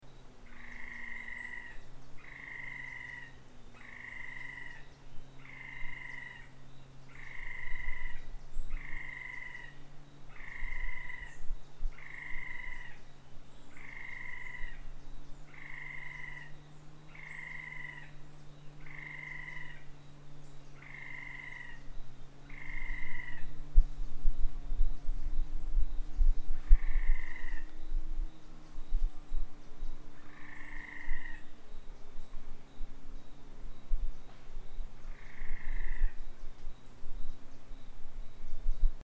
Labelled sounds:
Stiles's Tapaculo (Scytalopus stilesi)
- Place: PaSos B09, Colombia
- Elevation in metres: 2300
- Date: 2023-01-06 08:30